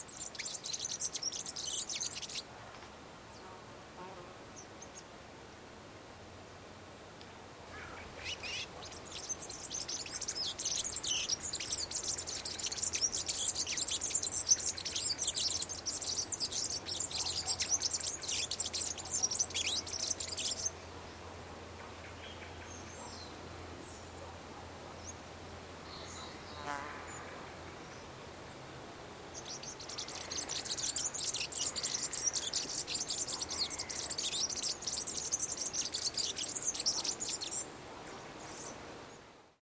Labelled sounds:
European Serin (Serinus serinus)